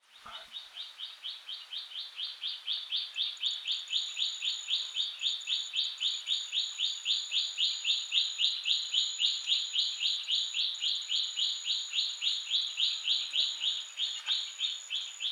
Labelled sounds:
Little Spiderhunter (Arachnothera longirostra)
- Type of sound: song
- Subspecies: sordida
- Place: Pha Ngern valley and viewpoint, Vang Vieng, Vientiane Province, Laos
- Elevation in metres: 500
- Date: 2023-01-10 16:30